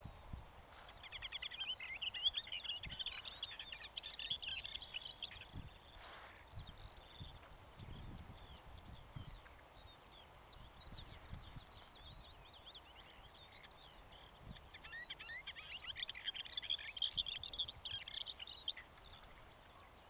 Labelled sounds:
Booted Warbler (Iduna caligata)
- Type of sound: song
- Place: Cheboksarskiy rayon, Chuvashia, Russian Federation
- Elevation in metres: 80
- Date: 2013-05-22 08:30